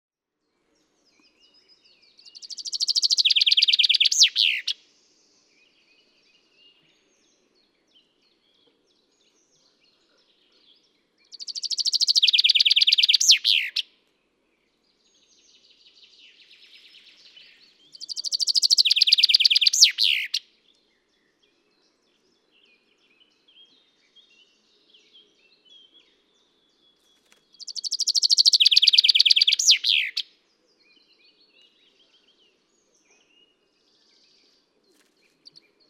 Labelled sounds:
Common Chaffinch (Fringilla coelebs)
- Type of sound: call, song
- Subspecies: coelebs
- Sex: male
- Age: adult
- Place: Gmina Płaska, Powiat augustowski, podlaskie, Poland
- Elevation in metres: 110
- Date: 2019-04-20 10:30
- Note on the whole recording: most usual type of song